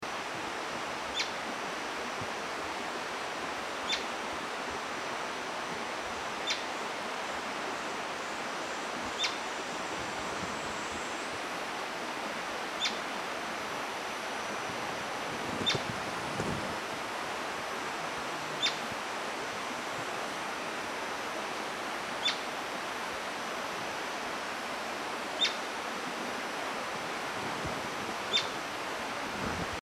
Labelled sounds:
Atlantic Royal Flycatcher (Onychorhynchus swainsoni)
- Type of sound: song
- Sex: female
- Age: adult
- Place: Parque Natural Municipal do Trabiju, Brazil
- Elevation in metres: 750
- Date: 2020-11-17 10:00